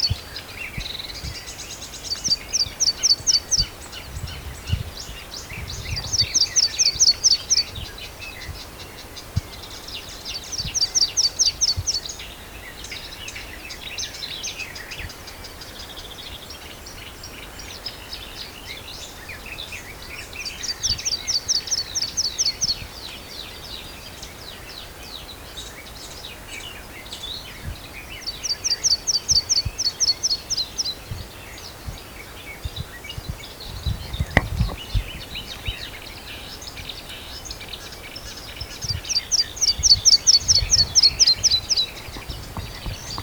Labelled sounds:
Meadow Pipit (Anthus pratensis)
- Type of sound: song